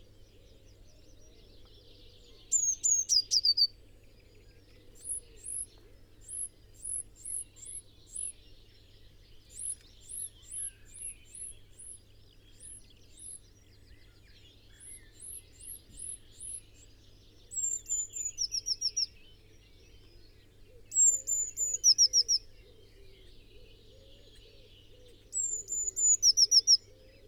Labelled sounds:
Eurasian Blue Tit (Cyanistes caeruleus)